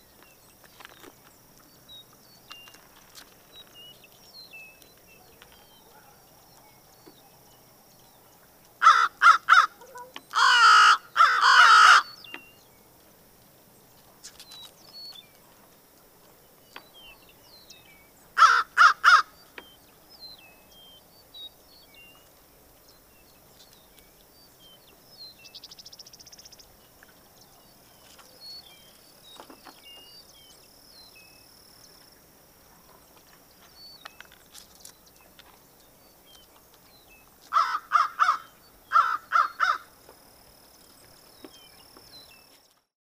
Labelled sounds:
American Crow (Corvus brachyrhynchos)
- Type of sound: call